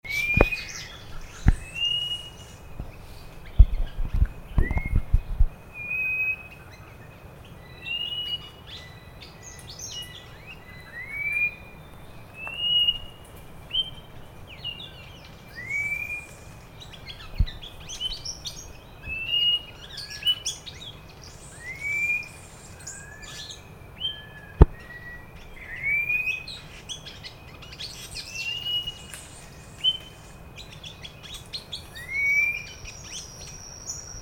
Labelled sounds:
Blackcap Illadopsis (Illadopsis cleaveri)
- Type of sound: song
- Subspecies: johnsoni
- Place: Tiwai Island Wildlife Sanctuary, Sierra Leone
- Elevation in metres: 130
- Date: 2022-12-06 09:00